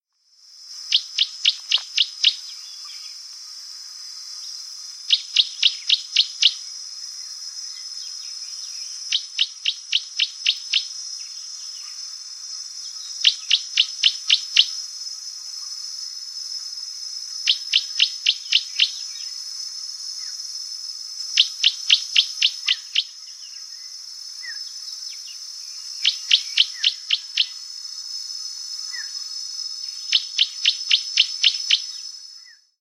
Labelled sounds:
Green-backed Camaroptera (Camaroptera brachyura)
- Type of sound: song
- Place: Port Alfred, Eastern Cape, South Africa
- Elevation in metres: 0
- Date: 2016-11-08 09:33